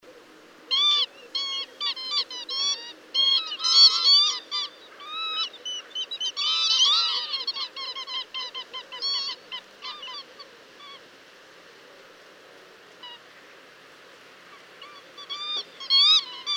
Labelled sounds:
Northern Lapwing (Vanellus vanellus)
- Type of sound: call
- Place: Pantà de Camelis, Segrià, Catalunya, Spain
- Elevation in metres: 220
- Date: 2019-09-06 16:00